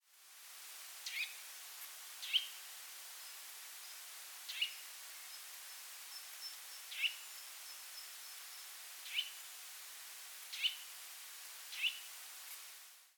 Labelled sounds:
Eurasian Nuthatch (Sitta europaea)
- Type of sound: call
- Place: Genova, Città Metropolitana di Genova, Liguria, Italy
- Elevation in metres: 440
- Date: 2020-12-10 10:01